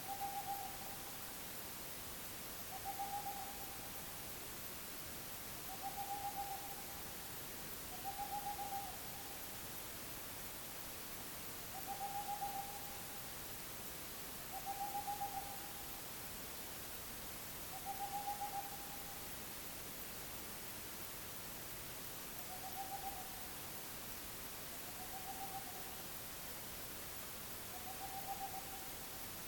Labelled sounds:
Boreal Owl (Aegolius funereus)